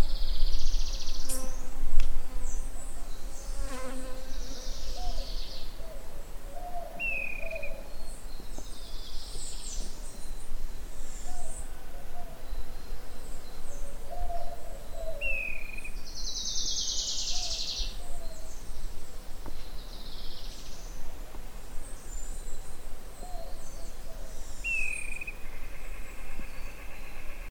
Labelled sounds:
Lesser Antillean Pewee (Contopus latirostris)
- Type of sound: call